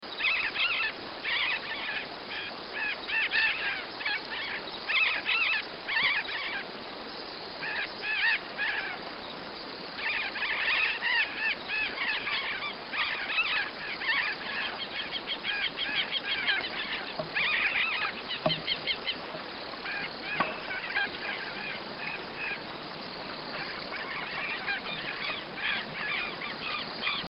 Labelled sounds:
Blue-winged Macaw (Primolius maracana)
- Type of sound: song
- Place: Brazil Campo Grande, Itaiópolis, Santa Catarina, Brazil
- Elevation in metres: 908
- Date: 2007-08-03